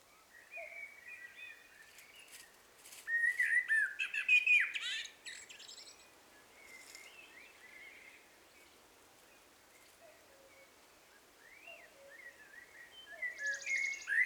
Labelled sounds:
Common Blackbird (Turdus merula)
- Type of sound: song